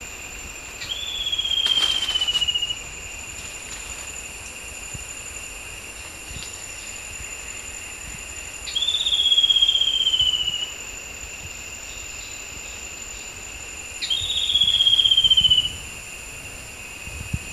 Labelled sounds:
Trilling Gnatwren (Ramphocaenus melanurus)
- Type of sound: song
- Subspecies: rufiventris
- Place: Bocana de Puriscal, San José, Costa Rica
- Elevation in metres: 650
- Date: 2020-03-29 09:30